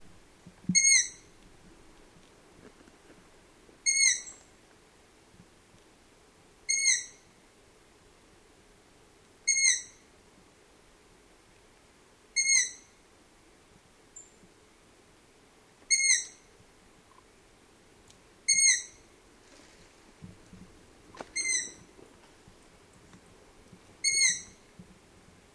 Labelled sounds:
Long-eared Owl (Asio otus)
- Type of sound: begging call
- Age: juvenile
- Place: Lake Hughes Road, Los Angeles County, California, United States
- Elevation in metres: 600
- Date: 2016-05-20 20:11
- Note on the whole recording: Fledgling begging calls recorded about 20 minutes after sunset. There were four fledglings but on this recording it appears that only one was vocalizing. All four birds had fledged. Recorded in thick trees along a riparian corridor with an active creek. Equipment: Sony PCM-M10, Sennheiser ME62, and a Telinga 22 inch parabola. Modifications to the file: None